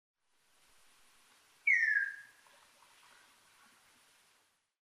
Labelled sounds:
Chestnut-crowned Antpitta (Grallaria ruficapilla)